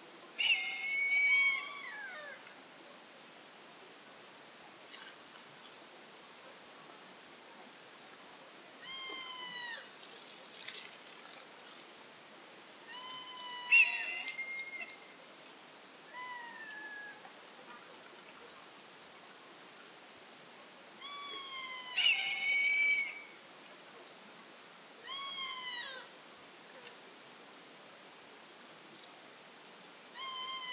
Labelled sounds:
Black-collared Hawk (Busarellus nigricollis)
- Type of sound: call